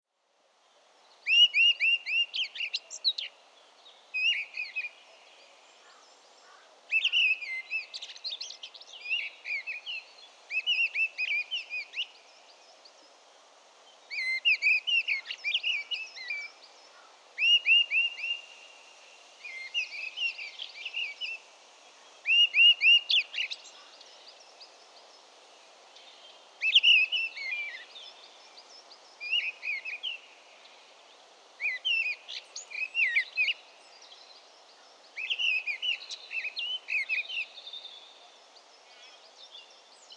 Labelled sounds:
Mistle Thrush (Turdus viscivorus)
- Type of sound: song
- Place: Barazón, Santiso, A Coruña, Galicia, Spain
- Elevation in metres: 420
- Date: 2023-03-25 11:00